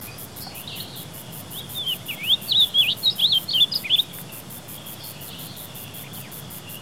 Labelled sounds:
Grey-crowned Yellowthroat (Geothlypis poliocephala)
- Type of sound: song
- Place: Barra de Toro area, Tamaulipas, Mexico
- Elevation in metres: 0
- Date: 2000-06-09 10:00
- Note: ID certainty 100%. (Archiv. tape 105 side A track 48 seq. A)